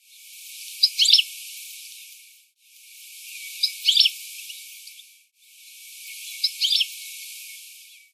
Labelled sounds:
European Goldfinch (Carduelis carduelis)
- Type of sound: call
- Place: La Palme, Aude, Languedoc-Roussillon, France
- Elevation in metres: 10
- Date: 2013-06-07 07:00